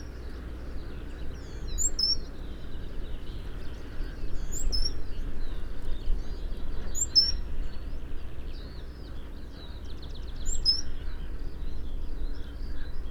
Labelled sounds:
Great Tit (Parus major)
- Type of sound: call
- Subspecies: newtoni
- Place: Ryedale District (near Weaverthorpe), North Yorkshire, England, United Kingdom
- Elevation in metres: 120
- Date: 2018-04-25 06:05